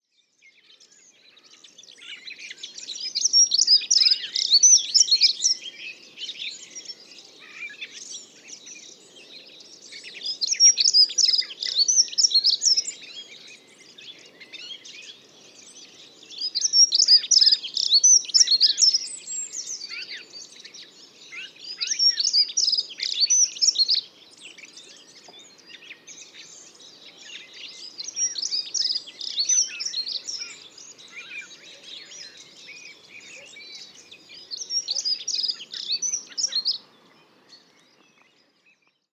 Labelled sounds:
Dunnock (Prunella modularis)
- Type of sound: song
- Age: adult
- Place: Arrondissement de Vannes (near Peillac), Morbihan, Brittany, La Garlaie du Plessis, France
- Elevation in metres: 10
- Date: 2024-03-31 08:37